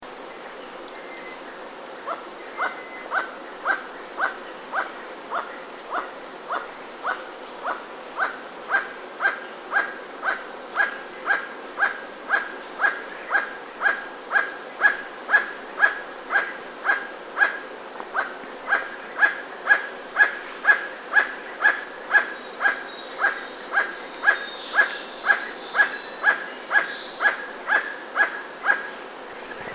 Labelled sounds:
Emerald Toucanet (Aulacorhynchus prasinus)
- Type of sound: song
- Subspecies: prasinus
- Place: track to peak nr Quetzal camp, El Triunfo, Mexico
- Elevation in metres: 2300
- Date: 2015-03-14 10:05
- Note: Same bird as XC256310